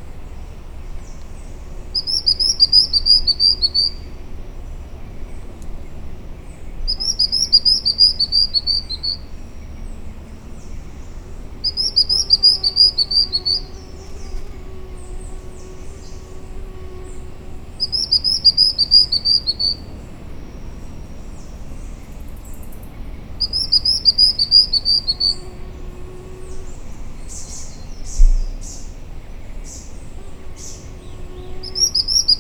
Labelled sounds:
White-bibbed Antbird (Myrmoderus loricatus)
- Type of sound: song